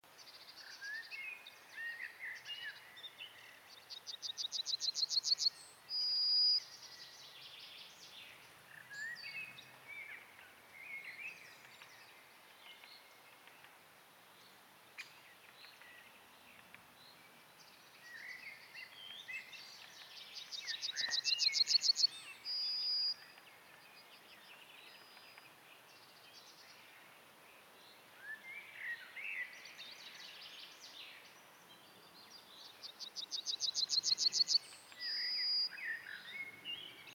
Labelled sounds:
Yellowhammer (Emberiza citrinella)
- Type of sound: song
- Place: Berlin, Spandau Forest, Germany
- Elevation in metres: 30
- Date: 2019-04-28 17:39